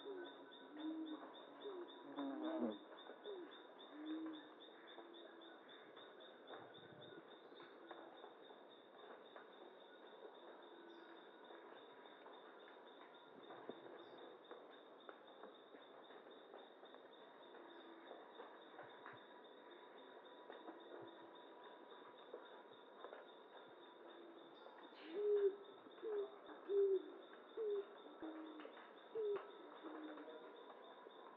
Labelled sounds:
Scaled Pigeon (Patagioenas speciosa)
- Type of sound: song